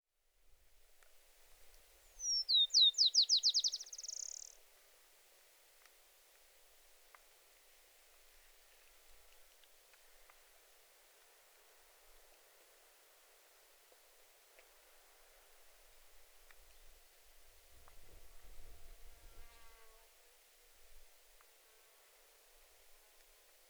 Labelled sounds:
Black-chinned Sparrow (Spizella atrogularis)
- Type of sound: song
- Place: Kanarraville, Iron County, Utah, United States
- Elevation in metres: 1700
- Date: 2024-04-17 10:08